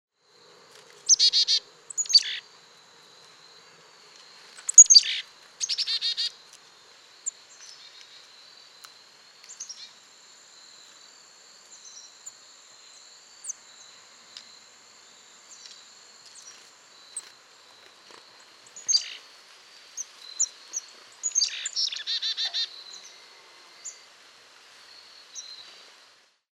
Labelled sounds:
Carolina Chickadee (Poecile carolinensis)
- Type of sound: call
- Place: South River (near Lyndhurst), Augusta County, Virginia, United States
- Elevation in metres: 500
- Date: 2017-10-19 13:00